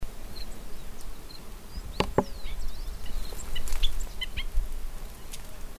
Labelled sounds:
Warbling Doradito (Pseudocolopteryx flaviventris)
- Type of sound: song
- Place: Saladillo-Meridiano Road, Buenos Aires, Argentina
- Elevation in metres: 45
- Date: 2011-12-31